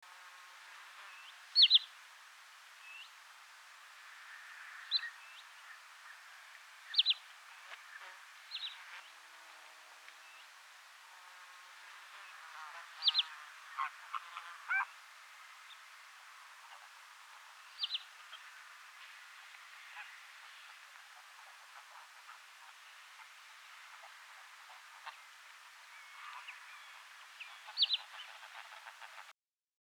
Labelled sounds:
Wood Sandpiper (Tringa glareola)
- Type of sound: call
- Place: Kiesgrube Thaining, Landsberg am Lech, Oberbayern, Bayern, Germany
- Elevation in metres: 700
- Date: 2019-07-16 19:43
- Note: calls when moving on the ground. At least five individuals, resting and searching for feed long time, in the meanwhile flying to change places